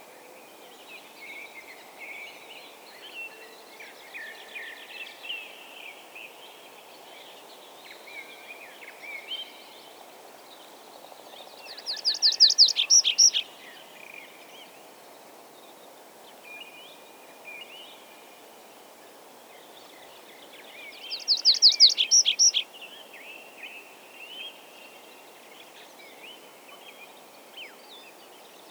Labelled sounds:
Tree Pipit (Anthus trivialis)
- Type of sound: song